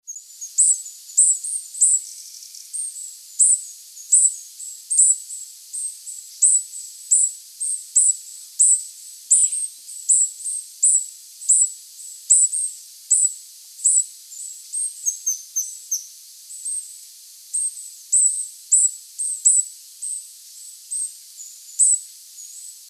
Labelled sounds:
White-bellied Hummingbird (Elliotomyia chionogaster)
- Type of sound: song
- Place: PN Calilegua-Mesada de Colmenas, Jujuy, Argentina